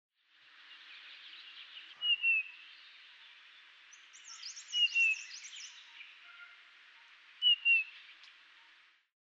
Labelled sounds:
Grey-headed Bullfinch (Pyrrhula erythaca)
- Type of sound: call
- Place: Eagle Nest, Lama camp area, Arrunachal Pradesh, India
- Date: 2018-03-30 09:00